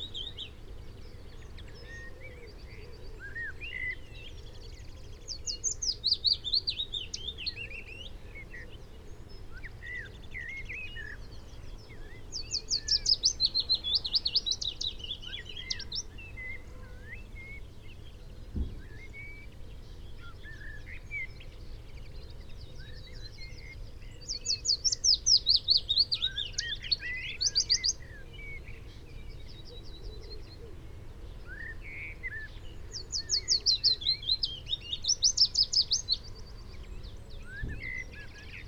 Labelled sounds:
Willow Warbler (Phylloscopus trochilus)
- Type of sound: song